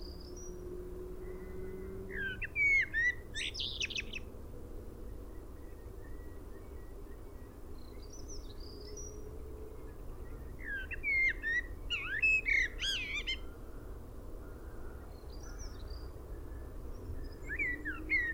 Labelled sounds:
Common Blackbird (Turdus merula)